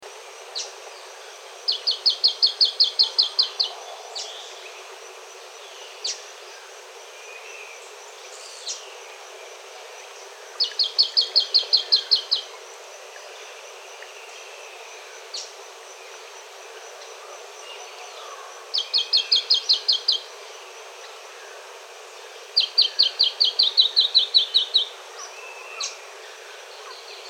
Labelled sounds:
Tropical Gnatcatcher (Polioptila plumbea)
- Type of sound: call
- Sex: male
- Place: Carauari, State of Amazonas, Brazil
- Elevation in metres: 100
- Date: 2014-12-04 09:30